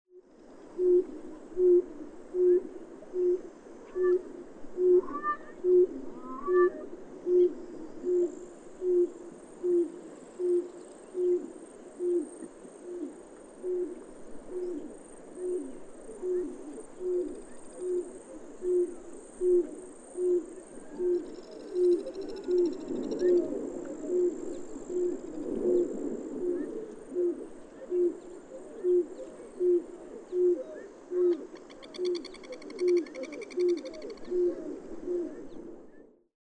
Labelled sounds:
Grey Crowned Crane (Balearica regulorum)
- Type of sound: call
- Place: Bukoto marsh, Uganda
- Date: 2022-07-02 11:00
- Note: Display call